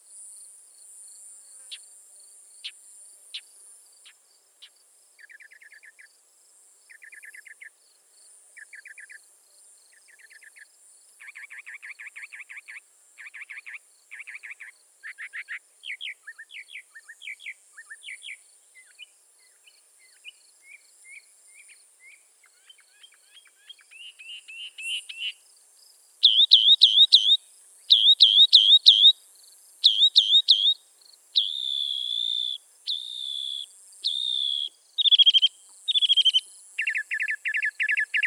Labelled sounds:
Northern Mockingbird (Mimus polyglottos)
- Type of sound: song